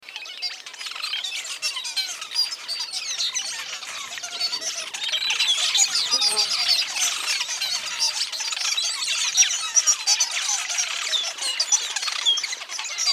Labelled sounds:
Lesser Masked Weaver (Ploceus intermedius)
- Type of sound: song
- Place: nr Simba Lodge, Tarangire NP, Babati, Manyara Region, Tanzania
- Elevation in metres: 1000
- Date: 2017-10-29 08:58
- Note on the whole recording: Singing from inside a very dense bush in an area of taller trees where several birds may have been breeding. Not near any water. Thanks to James Bradley and James Wolstencroft for assisting with the identification